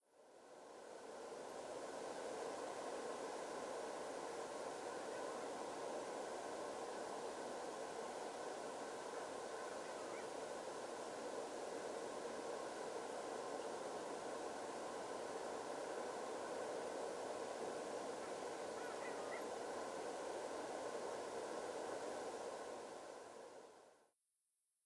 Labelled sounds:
Long-tailed Duck (Clangula hyemalis)
- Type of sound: call, nocturnal flight call
- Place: Landsort, Nynäshamn Municipality, Stockholms län, Sweden
- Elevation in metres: 10
- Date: 2021-03-13 20:30